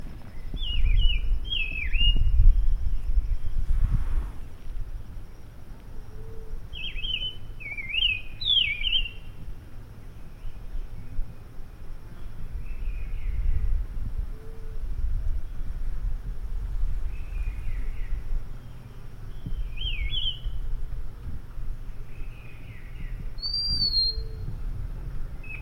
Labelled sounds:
Plumbeous-backed Thrush (Turdus reevei)
- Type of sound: call, song
- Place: Via Antigua a Linderos, Barrio Linderos. Towards Sendero El Limo. West of Vilcabamba, Loja, Ecuador
- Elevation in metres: 1500
- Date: 2020-02-04 17:10